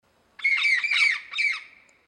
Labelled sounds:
Yellow-faced Parrot (Alipiopsitta xanthops)
- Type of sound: song
- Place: Patrocínio, Minas Gerais State, Brazil
- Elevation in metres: 950